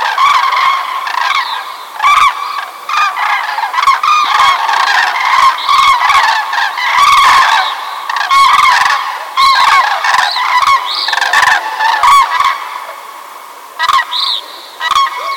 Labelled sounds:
Common Crane (Grus grus)
- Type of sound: nocturnal flight call